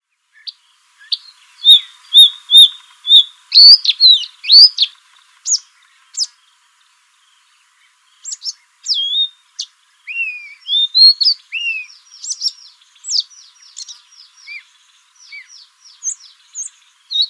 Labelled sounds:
Kalahari Scrub Robin (Cercotrichas paena)
- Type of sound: subsong
- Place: City of Matlosana (near Klerksdorp), Southern DC, North West, South Africa
- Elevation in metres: 1300
- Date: 2021-01-03 16:00